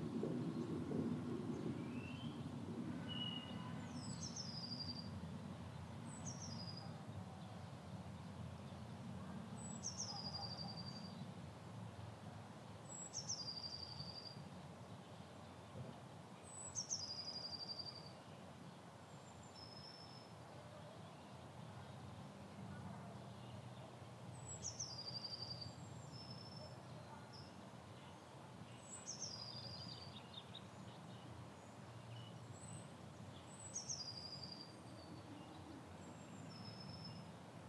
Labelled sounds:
Eurasian Blue Tit (Cyanistes caeruleus)
- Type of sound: song